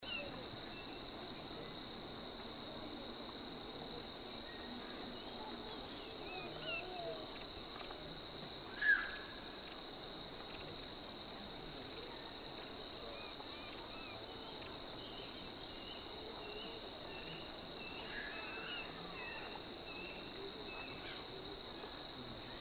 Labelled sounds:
White-shouldered Fairywren (Malurus alboscapulatus)
- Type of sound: call
- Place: Kama Village nr Mt Hagen Enga province, Papua New Guinea
- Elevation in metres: 1500
- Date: 2009-07-08 12:00